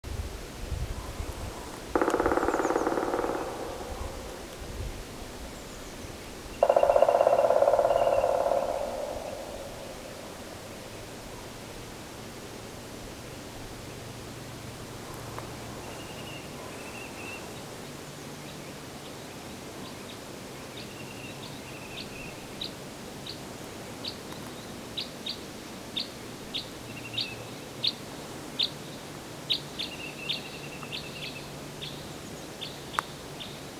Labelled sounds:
Black Woodpecker (Dryocopus martius)
- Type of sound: drumming, duet
- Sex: female, male
- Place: Zvenigovskiy rayon, Respublika Mariy El, Russian Federation
- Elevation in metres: 80
- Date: 2015-03-15 09:00